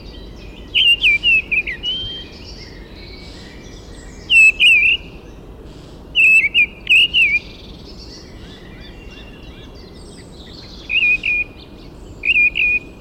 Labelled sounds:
Mistle Thrush (Turdus viscivorus)
- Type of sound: song